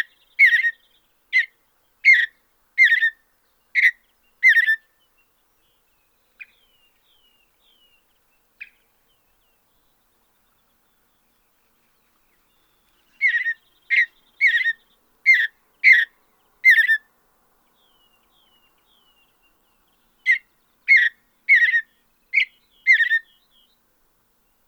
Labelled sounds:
Mountain Bluebird (Sialia currucoides)
- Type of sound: dawn song